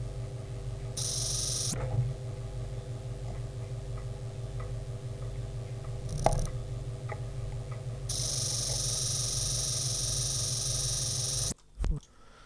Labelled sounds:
Toothless Bush-cricket (Rhacocleis edentata)